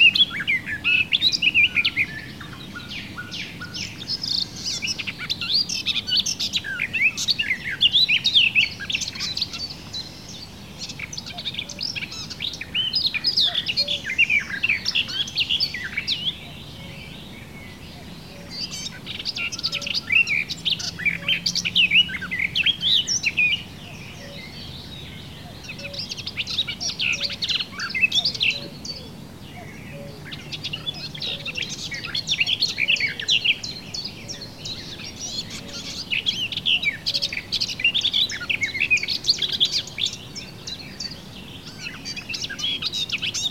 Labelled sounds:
Garden Warbler (Sylvia borin)
- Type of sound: song